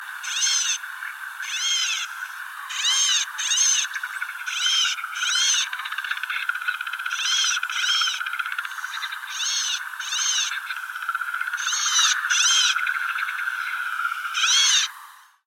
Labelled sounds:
California Gnatcatcher (Polioptila californica)
- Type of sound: call
- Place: Upper Newport Bay, Orange County, California, United States
- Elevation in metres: 0
- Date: 2014-01-24 15:30